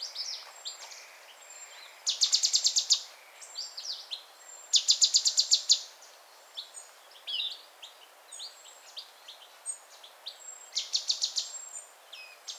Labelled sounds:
Blue-winged Minla (Actinodura cyanouroptera)
- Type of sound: call